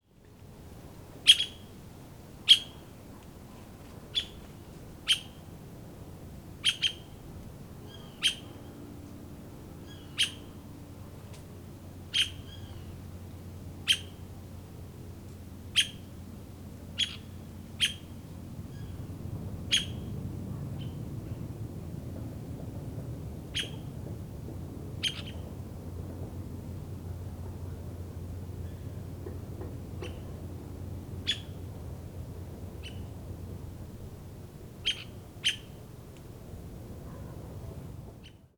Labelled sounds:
White-spotted Woodpecker (Veniliornis spilogaster)
- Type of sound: call
- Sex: male
- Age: adult
- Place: Serra dos Cocais, Valinhos, São Paulo, Brazil
- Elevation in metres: 800
- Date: 2020-06-13 09:00